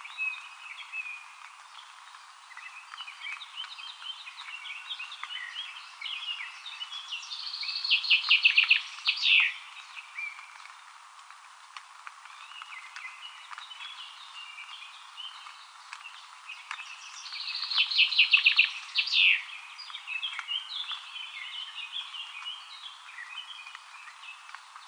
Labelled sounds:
Common Chaffinch (Fringilla coelebs)
- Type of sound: song